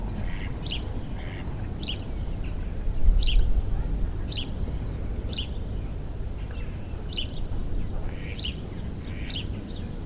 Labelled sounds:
House Sparrow (Passer domesticus)
- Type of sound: call
- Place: 's-Gravenzande, Westland, Zuid-Holland, Netherlands
- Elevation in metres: 0
- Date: 2021-06-12 08:00